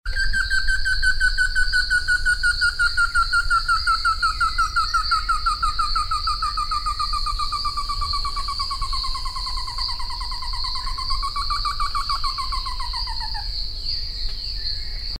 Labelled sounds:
Slaty Bristlefront (Merulaxis ater)
- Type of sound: call
- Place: Alto Ribeira State Park (PETAR), São Paulo State, Brazil
- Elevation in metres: 600
- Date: 2008-10-30